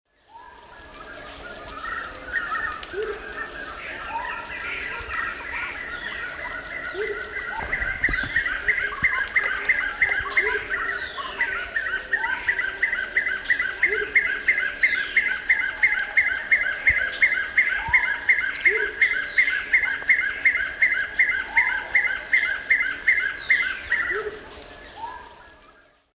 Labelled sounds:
White-fronted Nunbird (Monasa morphoeus)
- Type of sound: song, songs
- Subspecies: peruana
- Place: Loreto: between Iquitos and mouth of Río Napo, Peru
- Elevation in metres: 100